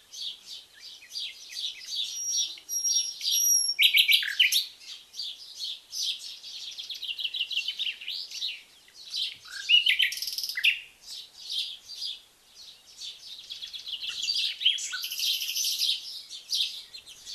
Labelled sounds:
House Sparrow (Passer domesticus)